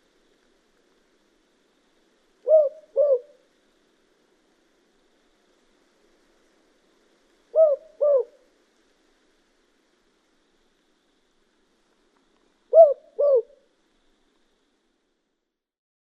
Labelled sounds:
Australian Boobook (Ninox boobook)
- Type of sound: song